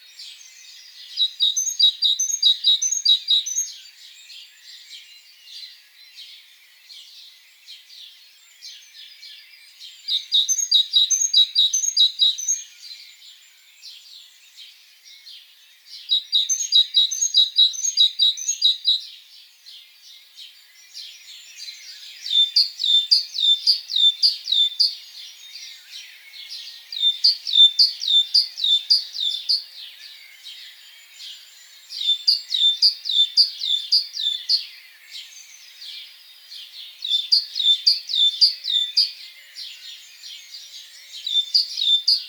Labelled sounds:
Great Tit (Parus major)
- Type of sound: song